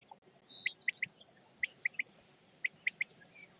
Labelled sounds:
Common Quail (Coturnix coturnix)
- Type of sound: song
- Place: Dahme-Spreewald (near Heidesee), Brandenburg, Germany
- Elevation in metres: 40
- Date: 2015-05-28 04:50